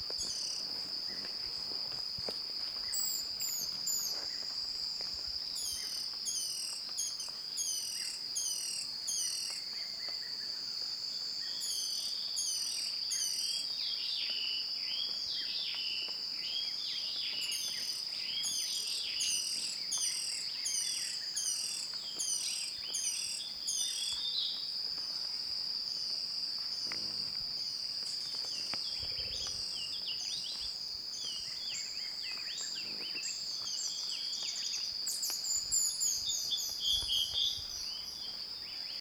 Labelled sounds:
Violet-bellied Hummingbird (Chlorestes julie)